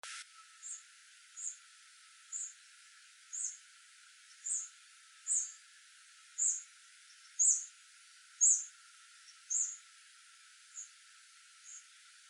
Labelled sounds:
Hawfinch (Coccothraustes coccothraustes)
- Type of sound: call
- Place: Augsburg, Siebenbrunn-Süd north, Germany
- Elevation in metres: 500
- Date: 2017-10-16 10:00